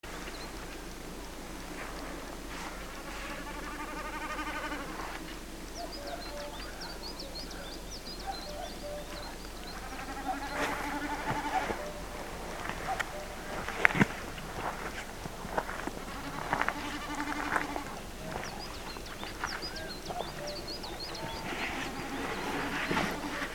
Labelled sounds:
Common Snipe (Gallinago gallinago)
- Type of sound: call, song
- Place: Khonuu, Momskiy Natsional'nyy Ulus, Respublika Sakha (Yakutiya), Russian Federation
- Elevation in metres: 200
- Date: 2021-06-08 05:00